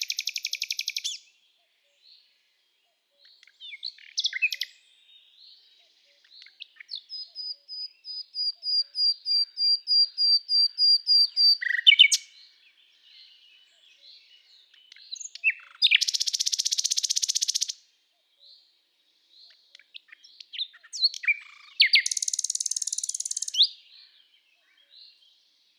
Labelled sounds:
Common Nightingale (Luscinia megarhynchos)
- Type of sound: song